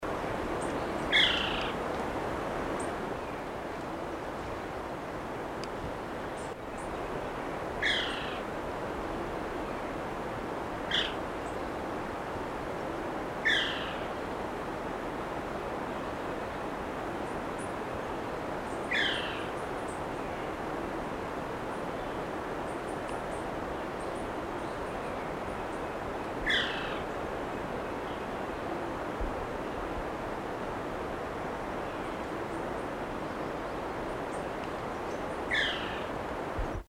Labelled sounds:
Masked Trogon (Trogon personatus)
- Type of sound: call
- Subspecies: personatus
- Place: Reserva Acaime, vereda Quindio, Quindio, Colombia
- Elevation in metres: 2700
- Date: 1998-12-13 07:11